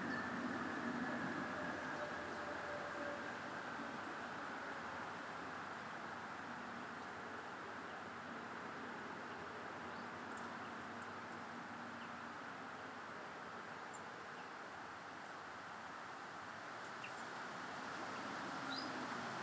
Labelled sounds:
Common Chiffchaff (Phylloscopus collybita)